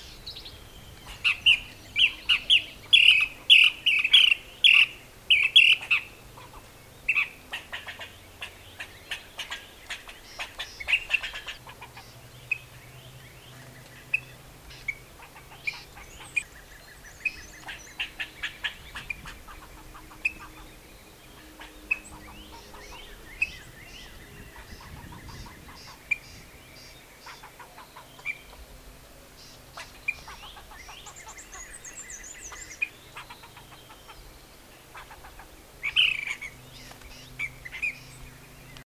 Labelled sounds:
Ash-throated Flycatcher (Myiarchus cinerascens)
- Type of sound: call